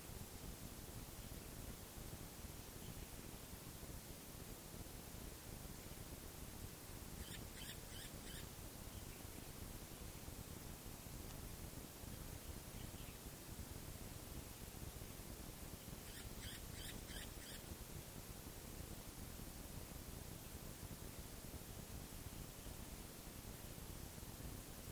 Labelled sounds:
Red-throated Wryneck (Jynx ruficollis)